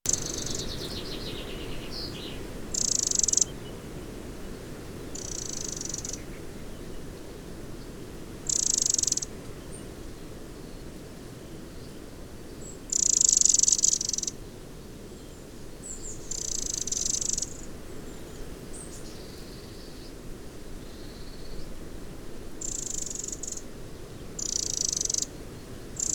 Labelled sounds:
Eurasian Wren (Troglodytes troglodytes)
- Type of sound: call
- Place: Ryedale District (near West Heslerton), North Yorkshire, England, United Kingdom
- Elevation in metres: 160
- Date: 2018-06-18 06:30